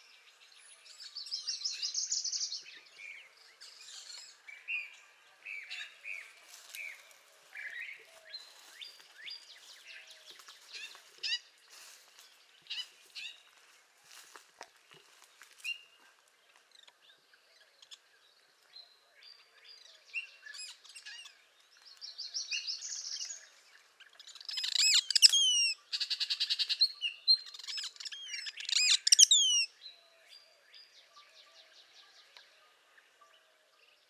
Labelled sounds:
Tropical Parula (Setophaga pitiayumi)
- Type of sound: song